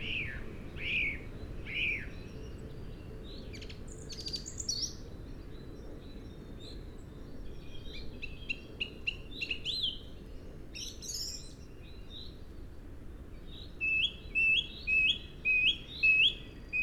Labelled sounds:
Song Thrush (Turdus philomelos)
- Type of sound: song